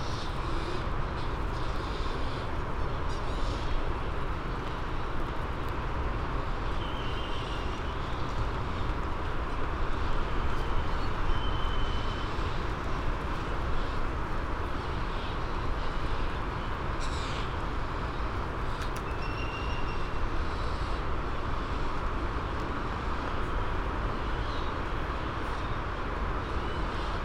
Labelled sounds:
Bonin Petrel (Pterodroma hypoleuca)